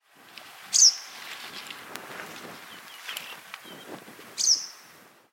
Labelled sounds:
Western Yellow Wagtail (Motacilla flava)
- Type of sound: call
- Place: Chatanga, Taymyrsky Dolgano-Nenetsky District, Krasnoyarsk Krai, Russian Federation
- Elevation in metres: 50
- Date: 2015-07-10 14:00